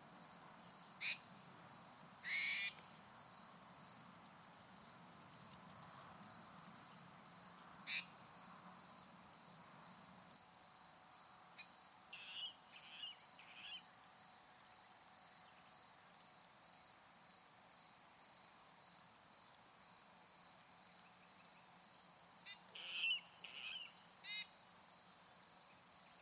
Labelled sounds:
Water Rail (Rallus aquaticus)
- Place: Gemeinde Ebenfurth (near Sollenau), Wiener Neustadt-Land, Niederösterreich, Austria
- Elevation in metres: 260
- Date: 2022-05-16 23:00
- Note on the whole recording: Bässe etwas gefiltert und 3 Sequenzen herausgeschnitten: Länge von etwa 3 Minuten auf 1,5 Minuten verkürzt